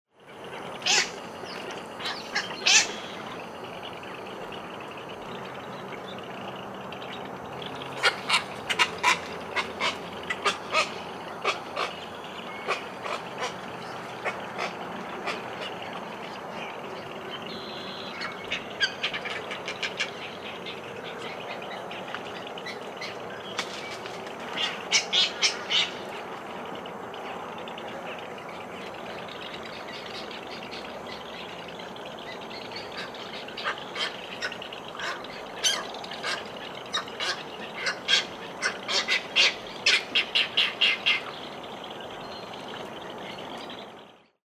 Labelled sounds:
Western Cattle Egret (Bubulcus ibis)
- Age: juvenile
- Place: Wakodahatchee Wetlands, Palm Beach County, Florida, United States
- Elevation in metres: 10
- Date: 2014-07-11 08:39
- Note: three full-grown young on nest interacting nesting colony on Pond Apple trees on small man-made lake